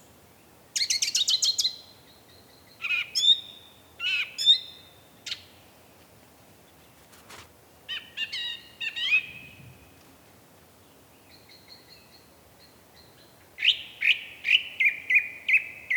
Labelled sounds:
Song Thrush (Turdus philomelos)
- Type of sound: song